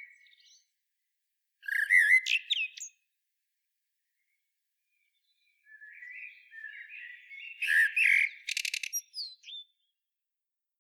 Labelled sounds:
Common Blackbird (Turdus merula)
- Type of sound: song